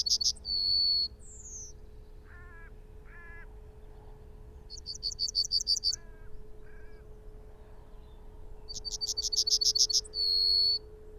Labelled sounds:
Yellowhammer (Emberiza citrinella)